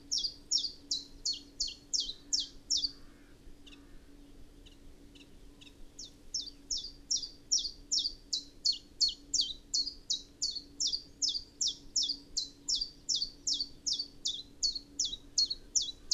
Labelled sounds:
Common Chiffchaff (Phylloscopus collybita)
- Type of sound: song